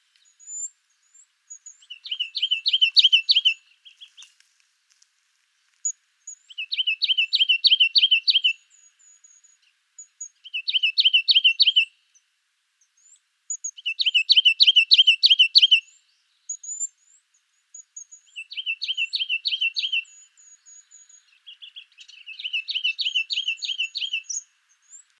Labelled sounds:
Ruby-crowned Kinglet (Corthylio calendula)
- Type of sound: song